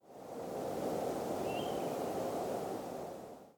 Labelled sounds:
Water Rail (Rallus aquaticus)
- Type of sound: nocturnal flight call
- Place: Tarnos, Landes, Nouvelle-Aquitaine, France
- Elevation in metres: 40
- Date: 2020-03-18 23:37